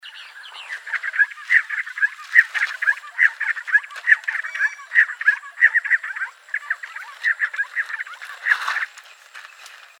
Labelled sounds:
Giant Wren (Campylorhynchus chiapensis)
- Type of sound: call
- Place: nr Puerto Arista, Chiapas, Mexico
- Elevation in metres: 10
- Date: 2015-03-30 08:07
- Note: fragment of a group chorus, with voices